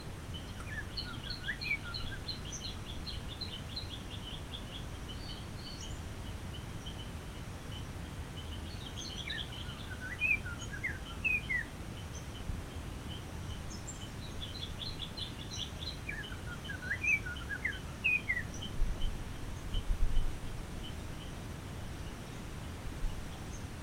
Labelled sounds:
African Hill Babbler (Sylvia abyssinica)
- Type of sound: song
- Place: Castle Lodge Entrance Mount Kenya, Kenya
- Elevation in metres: 2055
- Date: 2023-04-03 07:00